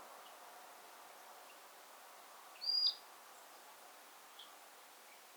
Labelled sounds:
Common Sandpiper (Actitis hypoleucos)
- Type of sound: aberrant, flight call, nocturnal flight call
- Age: adult
- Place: Ida Gerhard, Netherlands
- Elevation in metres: 10
- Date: 2021-05-06 01:08
- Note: hight pitched single call